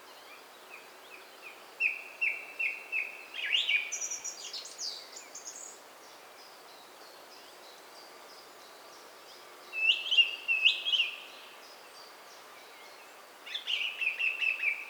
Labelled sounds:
Song Thrush (Turdus philomelos)
- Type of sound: song